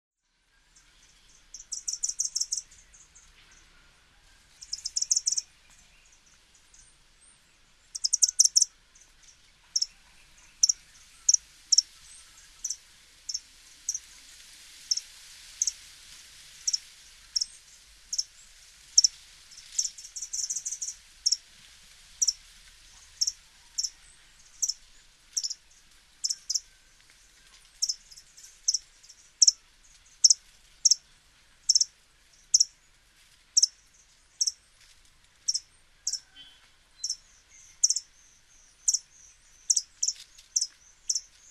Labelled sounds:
Red Fody (Foudia madagascariensis)
- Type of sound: call
- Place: Tsarasaotra park, Antananarivo, Madagascar
- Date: 2012-10-15 11:00